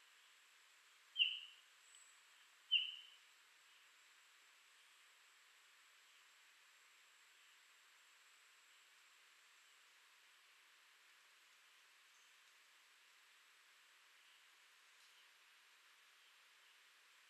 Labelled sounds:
Guatemalan Tyrannulet (Zimmerius vilissimus)
- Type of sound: call